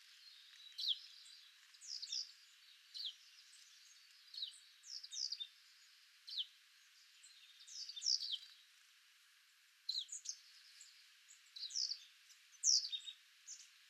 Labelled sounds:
Mexican Chickadee (Poecile sclateri)